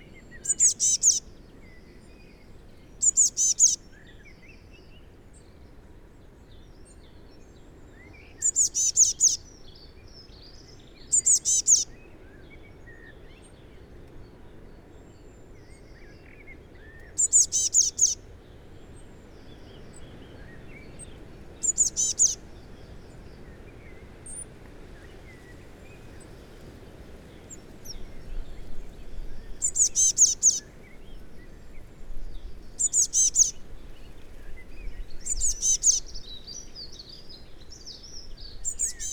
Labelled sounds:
Eurasian Blue Tit (Cyanistes caeruleus)
- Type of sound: song